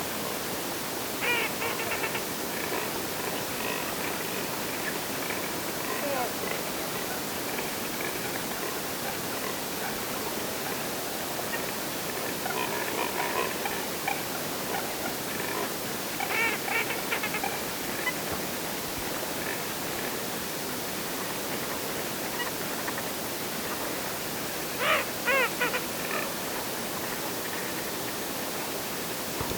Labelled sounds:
Neotropic Cormorant (Nannopterum brasilianum)
- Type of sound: call
- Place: Lake Patagonia, Santa Cruz County, Arizona, United States
- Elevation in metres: 1200
- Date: 2018-03-01 18:16